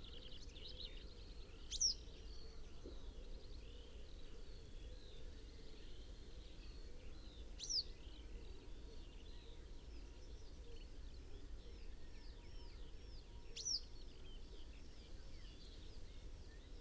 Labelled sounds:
Western Yellow Wagtail (Motacilla flava)